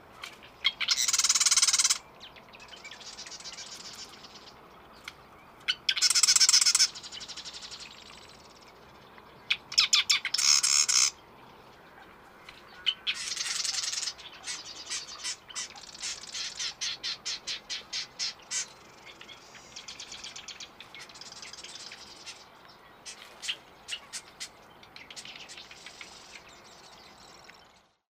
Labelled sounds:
Marsh Wren (Cistothorus palustris)